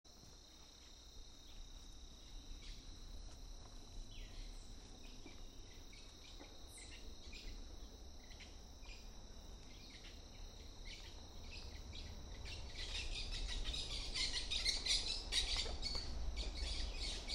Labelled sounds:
Black-winged Parrot (Hapalopsittaca melanotis)
- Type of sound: call, flight call
- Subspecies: melanotis
- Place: Miguelito Pipeline Rd., Cochabamba dept., Bolivia
- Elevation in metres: 1700
- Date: 2016-09-12 08:30
- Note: Group of at least four birds (some the same as in XC349146), initially perched, then taking flight and departing the area